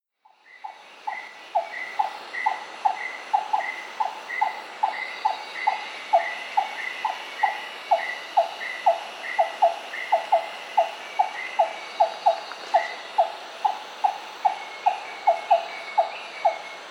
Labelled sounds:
Red-throated Barbet (Psilopogon mystacophanos)
- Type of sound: song
- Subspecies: mystacophanos
- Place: Gunung Gading NP, Trailhead, Sarawak, Malaysia
- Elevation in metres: 70
- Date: 2018-06-24 13:22